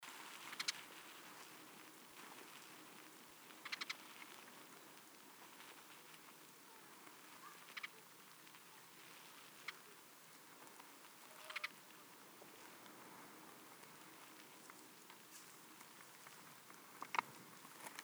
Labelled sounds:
Desert Sparrow (Passer simplex)
- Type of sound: song
- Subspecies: saharae
- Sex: male
- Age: adult
- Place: N Erg Chebbi, Tisserdmine, Errachidia Province, Drâa-Tafilalet, Morocco
- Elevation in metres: 750
- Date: 2022-12-09 16:14